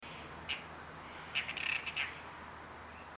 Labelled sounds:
Oriental Dollarbird (Eurystomus orientalis)
- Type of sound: call
- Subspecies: pacificus
- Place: Canberra, Australian Capital Territory, Australia
- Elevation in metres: 600
- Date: 2012-01-17 17:00